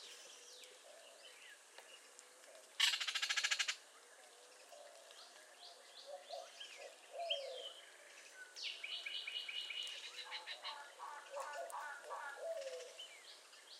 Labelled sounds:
Streak-backed Oriole (Icterus pustulatus)